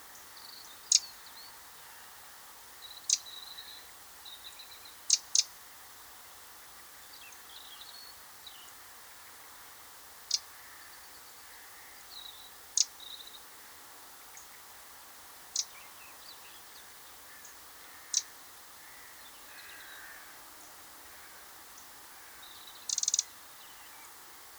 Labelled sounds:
Eurasian Wren (Troglodytes troglodytes)